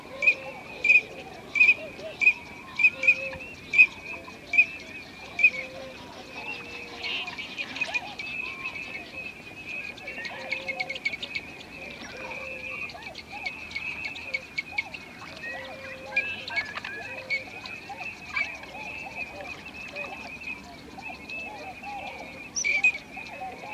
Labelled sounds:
Eurasian Teal (Anas crecca)
- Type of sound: call
- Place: Radonvilliers, Aube, Grand Est, France
- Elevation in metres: 140
- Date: 2022-01-01 06:30